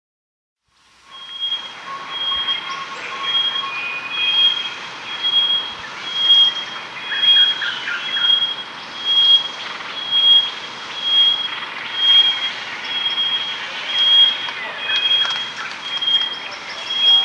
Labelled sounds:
Black-faced Rufous Warbler (Bathmocercus rufus)
- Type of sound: song
- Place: Kakamega Forest Reserve, Kenya
- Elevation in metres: 1600
- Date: 1990-11-26 09:00